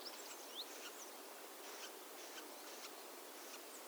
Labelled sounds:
Red-backed Shrike (Lanius collurio)
- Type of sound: flight call
- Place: Rougon, France
- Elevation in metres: 1000
- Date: 2023-06-24 08:30